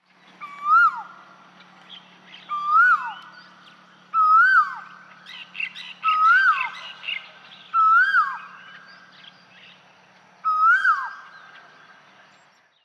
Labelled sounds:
Asian Koel (Eudynamys scolopaceus)
- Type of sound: song
- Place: Tambon Huai Mae Priang, Amphoe Kaeng Krachan, Chang Wat Phetchaburi, Thailand
- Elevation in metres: 220
- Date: 2016-04-13 08:30